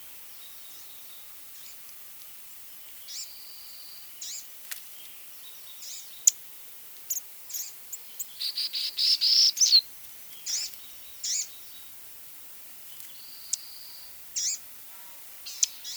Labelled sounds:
Townsend's Warbler (Setophaga townsendi)